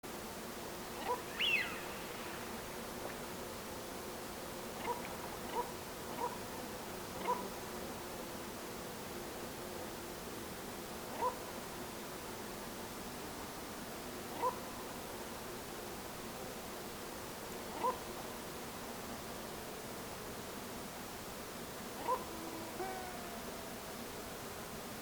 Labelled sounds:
Baikal Teal (Sibirionetta formosa)
- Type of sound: song
- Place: Momskiy Natsional'nyy Ulus, Sakha Republic, Russian Federation
- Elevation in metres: 500
- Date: 2021-06-12 23:00